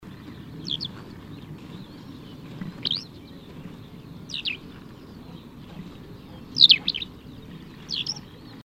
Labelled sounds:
Eurasian Skylark (Alauda arvensis)
- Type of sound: alarm call, call
- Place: Daszewice, Wielkopolskie Voivodeship, Poland
- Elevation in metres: 80
- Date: 2013-06-09 18:00